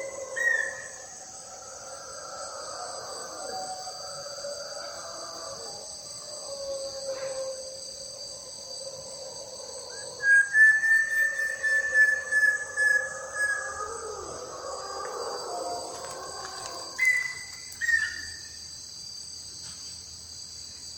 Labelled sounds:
Streak-chested Antpitta (Hylopezus perspicillatus)
- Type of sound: song